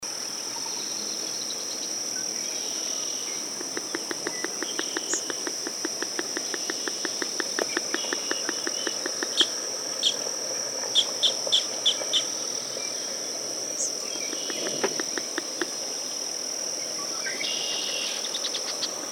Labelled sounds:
Purple Gallinule (Porphyrio martinica)
- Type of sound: call
- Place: Pintail Loop, Cameron Prairie NWR, Cameron Parish, LA, United States
- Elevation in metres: 0
- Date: 2016-04-19 09:30
- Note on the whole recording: Natural ticking calls from an individual in freshwater marsh vegetation